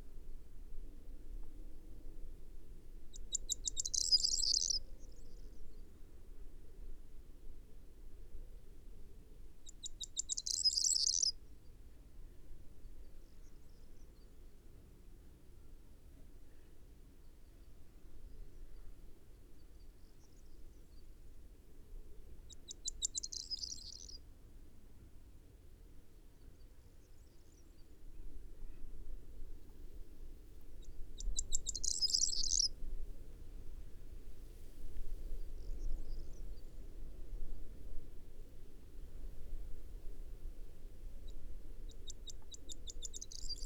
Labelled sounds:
Corn Bunting (Emberiza calandra)
- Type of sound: song